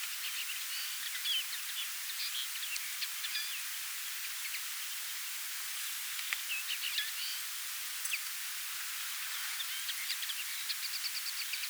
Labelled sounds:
Common Linnet (Linaria cannabina)